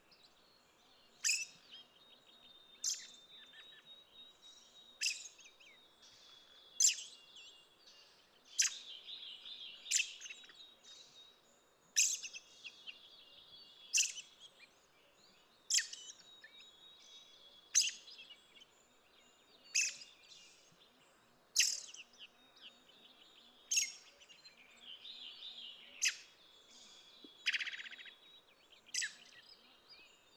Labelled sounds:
Red-throated Thrush (Turdus ruficollis)
- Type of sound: song